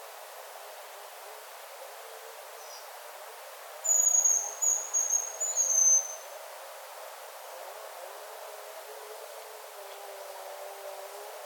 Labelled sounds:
Hazel Grouse (Tetrastes bonasia)
- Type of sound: song